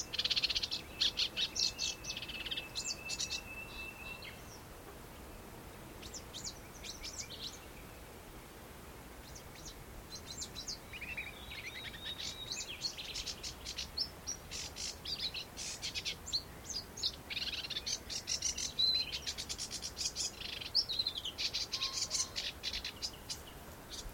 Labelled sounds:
Sedge Warbler (Acrocephalus schoenobaenus)
- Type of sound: song